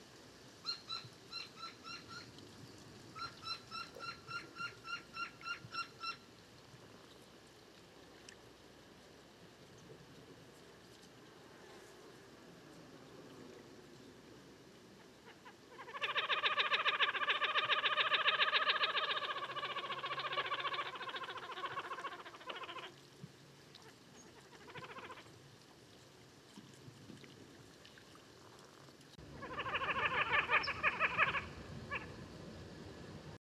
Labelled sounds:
Pied-billed Grebe (Podilymbus podiceps)